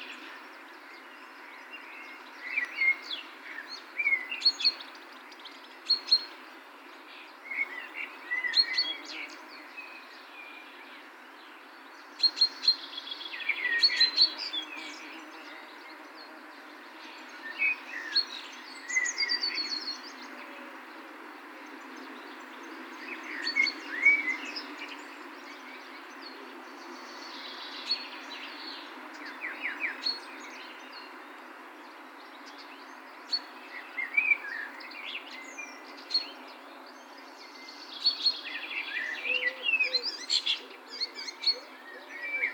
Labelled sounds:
Common Blackbird (Turdus merula)